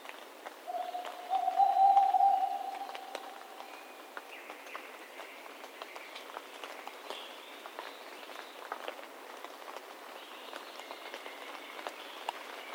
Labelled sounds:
Tawny Owl (Strix aluco)
- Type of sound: song